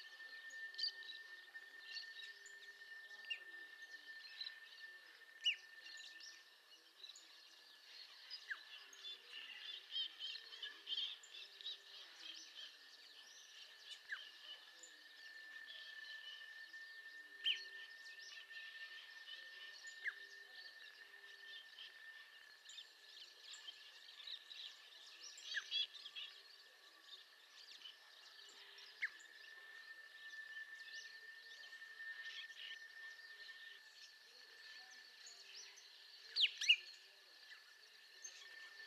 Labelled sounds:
Bolivian Blackbird (Oreopsar bolivianus)